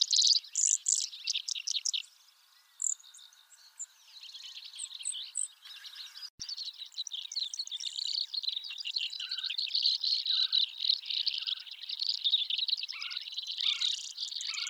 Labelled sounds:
Brewer's Sparrow (Spizella breweri)
- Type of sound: song